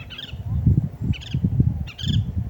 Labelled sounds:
Collared Pratincole (Glareola pratincola)
- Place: Ulcinjska Solana, Ulcinj, Montenegro
- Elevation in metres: 0
- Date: 2022-06-11 12:00
- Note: wetlands